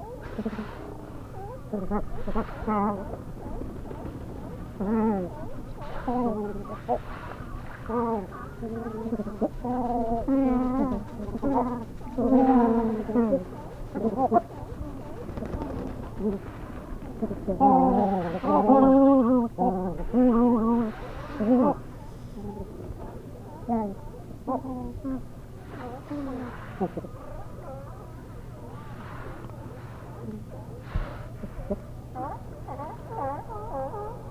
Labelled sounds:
Pelagic Cormorant (Urile pelagicus)
- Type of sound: call